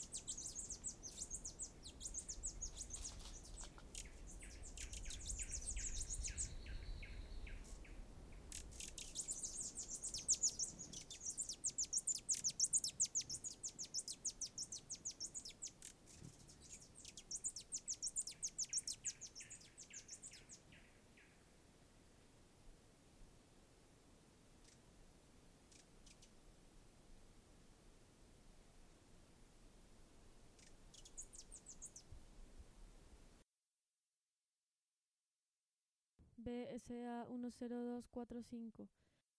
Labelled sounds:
Tyrian Metaltail (Metallura tyrianthina)